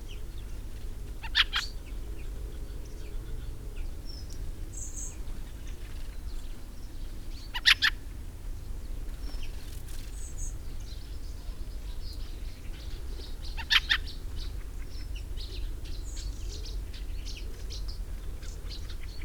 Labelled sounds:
Fieldfare (Turdus pilaris)